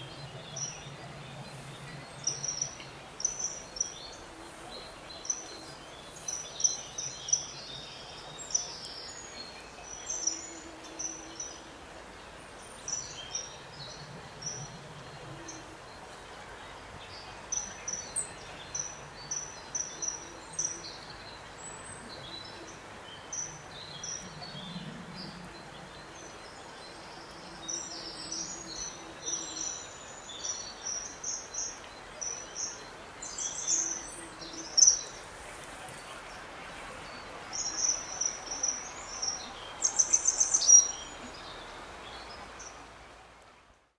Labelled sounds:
Common Kingfisher (Alcedo atthis)
- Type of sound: call